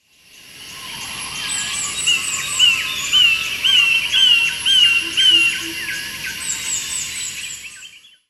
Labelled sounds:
Checker-throated Woodpecker (Chrysophlegma mentale)
- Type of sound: call
- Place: Taman Negara, Sungai Relau, Merapoh, Pahang, Malaysia
- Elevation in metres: 180
- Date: 2014-03-04 09:00